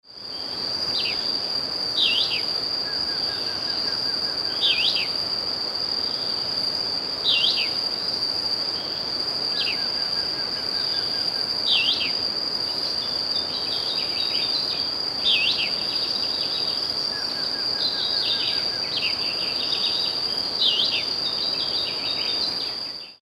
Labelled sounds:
Greenish Elaenia (Myiopagis viridicata)
- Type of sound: dawn song
- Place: Jujuy: PN Calilegua: Aguas Negras, Argentina
- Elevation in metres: 600
- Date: 2000-02-09 07:02
- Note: Tape ref. A 112-143